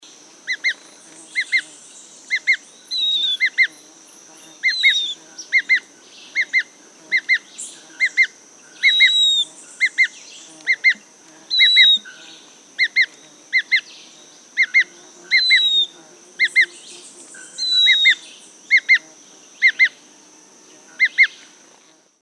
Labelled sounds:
Rufous-margined Antwren (Herpsilochmus rufimarginatus)
- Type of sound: call
- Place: Reserva Volta Velha, Itapoá, SC, Brazil
- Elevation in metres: 10
- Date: 2002-12-01 08:10
- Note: Coastal white sand forest. This is Call A in our DVD-ROM 'Birds of Brazil'